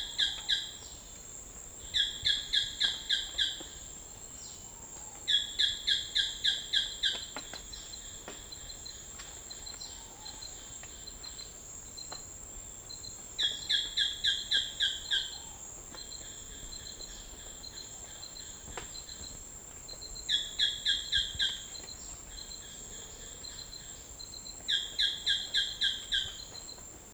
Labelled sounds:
Western Woodhaunter (Automolus virgatus)
- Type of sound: song